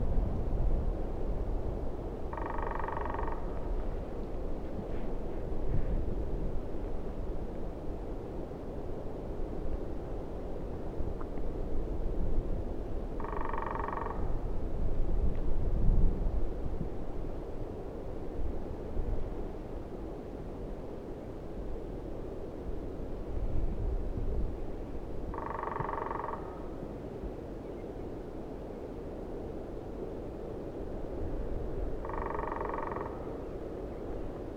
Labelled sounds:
Hairy Woodpecker (Leuconotopicus villosus)
- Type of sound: drumming
- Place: Running Wolf Rd, Little Belt Mts, Sanford, Judith Basin County, Montana, United States
- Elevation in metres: 1700
- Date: 2016-03-19 12:51